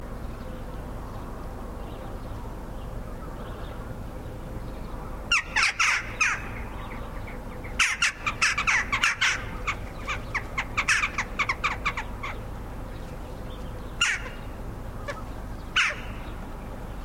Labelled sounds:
Western Jackdaw (Coloeus monedula)
- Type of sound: call
- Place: Driel, Overbetuwe, Gelderland, Netherlands
- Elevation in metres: 10
- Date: 2017-01-22 08:15